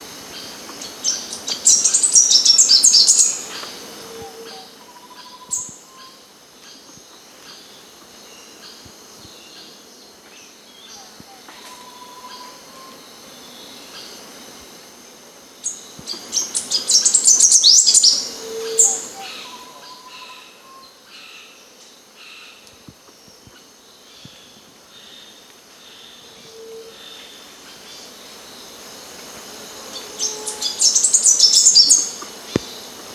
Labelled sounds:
Chestnut-capped Warbler (Basileuterus delattrii)
- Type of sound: song
- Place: Bocana de Puriscal, San José, Costa Rica
- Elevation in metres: 650
- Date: 2020-03-29 09:30